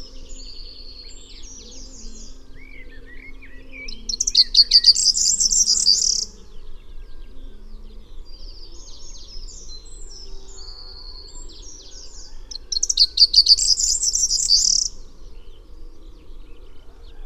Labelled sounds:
Corn Bunting (Emberiza calandra)
- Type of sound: song